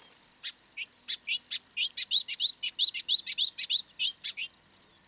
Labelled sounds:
Rufous-throated Honeyeater (Conopophila rufogularis)
- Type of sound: call
- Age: adult
- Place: Roebuck Plains, Shire of Broome, Western Australia, Australia
- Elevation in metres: 10
- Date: 2023-01-14 05:07